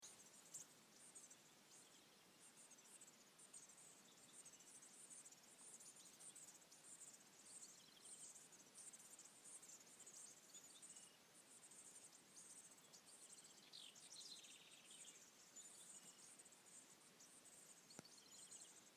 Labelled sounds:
American Bushtit (Psaltriparus minimus)
- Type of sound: call
- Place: Eldorado Canyon, Lyon County, Nevada, United States
- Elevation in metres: 1500
- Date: 2015-06-23 08:00
- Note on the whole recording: This was a flock of about 20+ Bushtits foraging in riparian shrubs about 20ft in front of me and calling constantly throughout the recording